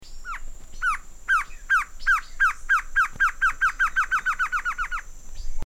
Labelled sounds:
Glossy Antshrike (Sakesphorus luctuosus)
- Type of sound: song
- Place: Fazenda Fartura, Santana do Araguaia, Pará, Brazil
- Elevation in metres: 190
- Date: 2022-05-27 16:43